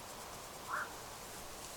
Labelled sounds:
Black-crowned Night Heron (Nycticorax nycticorax)
- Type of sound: nocturnal flight call
- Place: Arrondissement de Poitiers (near Liniers), Vienne, Nouvelle-Aquitaine, France
- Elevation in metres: 130
- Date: 2022-03-26 04:00